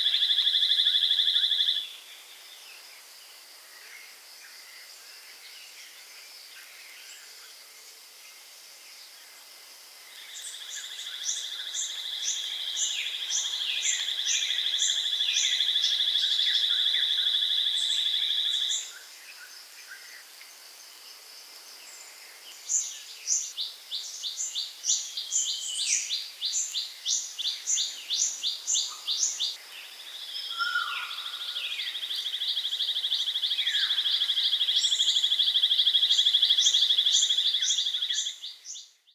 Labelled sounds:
Blue Paradise Flycatcher (Terpsiphone cyanescens)
- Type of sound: song